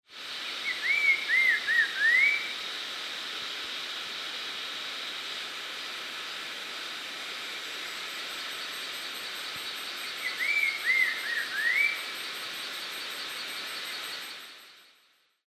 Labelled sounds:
Scarlet-faced Liocichla (Liocichla ripponi)
- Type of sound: song
- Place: Baihualing, Gaoligong Shan, Yunnan, China
- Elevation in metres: 1700
- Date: 2008-05-25
- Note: Elevation approximate